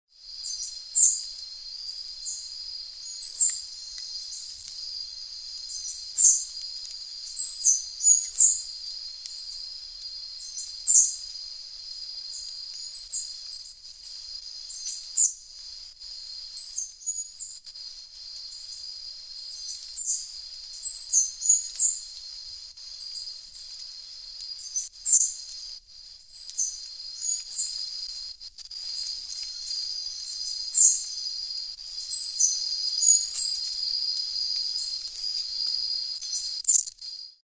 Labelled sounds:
Paria Brushfinch (Arremon phygas)
- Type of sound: song
- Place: Caripe area, Monagas, Venezuela
- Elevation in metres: 900
- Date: 1994-08-28 09:00
- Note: ID certainty 100%. (Archiv. tape 12 side A track 3 seq. A)